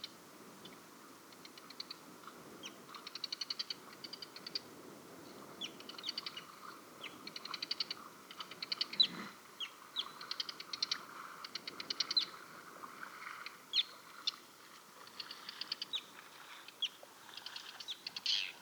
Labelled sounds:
Arctic Tern (Sterna paradisaea)
- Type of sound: call